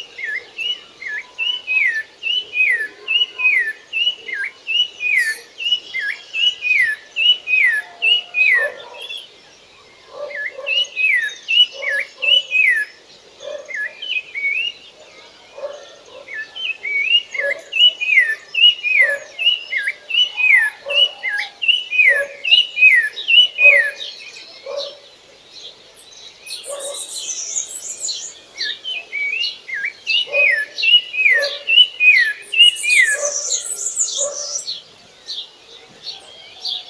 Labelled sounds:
Rufous-bellied Thrush (Turdus rufiventris)
- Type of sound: song